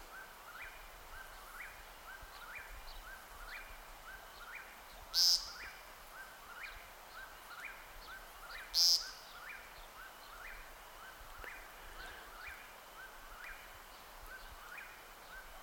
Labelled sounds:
American Woodcock (Scolopax minor)